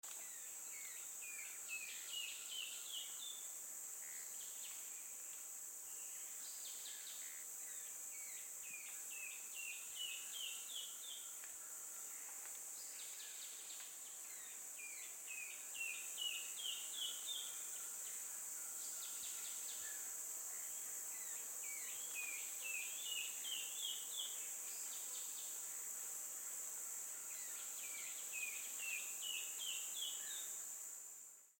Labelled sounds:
Long-winged Antwren (Myrmotherula longipennis)
- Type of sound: song
- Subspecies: ochrogyna
- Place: Borba, Amazonas, Brazil
- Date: 2009-07-18